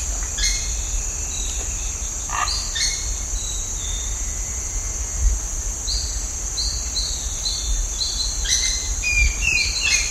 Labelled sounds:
Peruvian Warbling Antbird (Hypocnemis peruviana)
- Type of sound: song